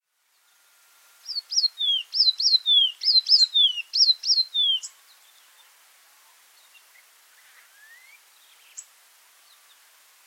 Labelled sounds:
Golden-breasted Bunting (Emberiza flaviventris)
- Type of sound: call, song
- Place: Carlisle Bridge, Grahamstown, Western District, Eastern Cape, South Africa
- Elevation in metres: 460
- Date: 2021-11-13 10:25